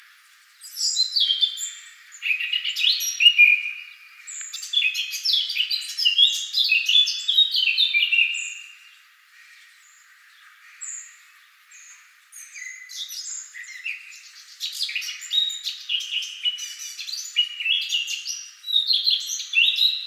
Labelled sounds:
Eurasian Blackcap (Sylvia atricapilla)
- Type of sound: song
- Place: Berlin, Berlin, Germany
- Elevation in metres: 50
- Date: 2017-06-22 08:00